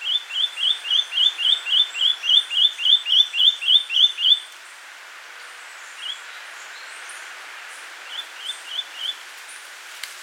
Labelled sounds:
Scrub Greenlet (Hylophilus flavipes)